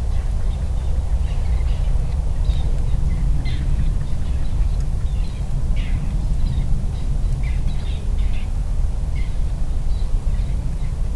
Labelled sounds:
Grey Partridge (Perdix perdix)
- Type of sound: call